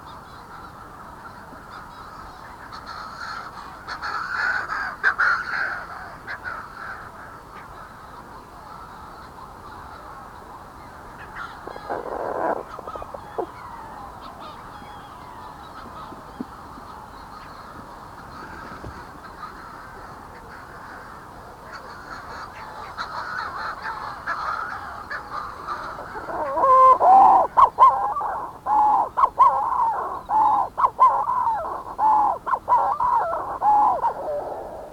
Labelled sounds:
Manx Shearwater (Puffinus puffinus)